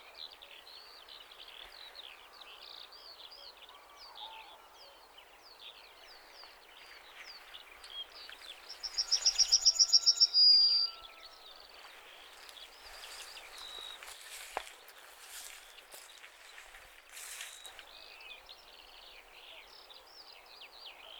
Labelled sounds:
Yellowhammer (Emberiza citrinella)
- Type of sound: song